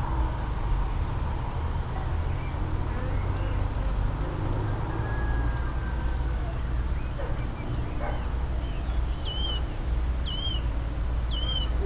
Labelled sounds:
Wood Warbler (Phylloscopus sibilatrix)
- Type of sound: call